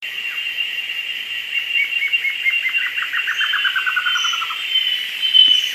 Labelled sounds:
Plain Antvireo (Dysithamnus mentalis)
- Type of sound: call, song
- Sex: male
- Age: adult
- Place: Taquaral de Goiás, Taquaral de Goiás, Goiás, Brazil
- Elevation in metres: 750
- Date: 2021-10-21 9:49